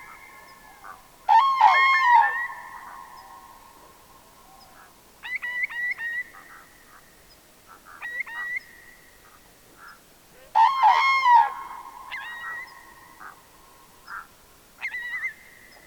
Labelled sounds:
Common Crane (Grus grus)